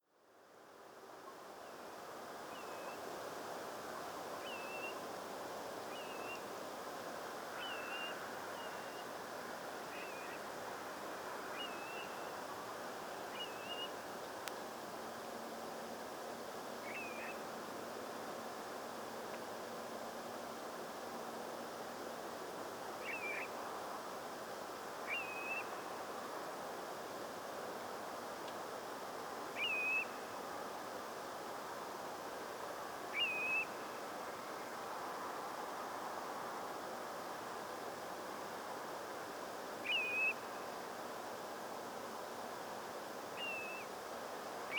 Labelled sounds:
Grey Plover (Pluvialis squatarola)
- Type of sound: nocturnal flight call
- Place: Tarnos, Landes, Nouvelle-Aquitaine, France
- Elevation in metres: 40
- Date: 2023-03-20 02:40